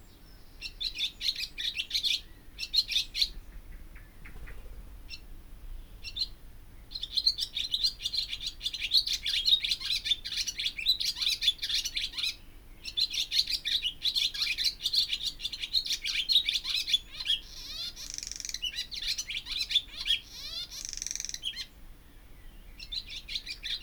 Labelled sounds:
Barn Swallow (Hirundo rustica)
- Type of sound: song